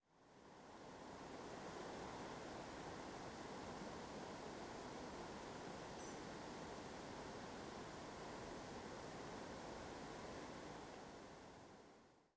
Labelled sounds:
Spotted Flycatcher (Muscicapa striata)
- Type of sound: nocturnal flight call
- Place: Robertsfors Ö, Robertsfors Municipality, Västerbottens län, Sweden
- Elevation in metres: 0
- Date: 2023-08-26 02:00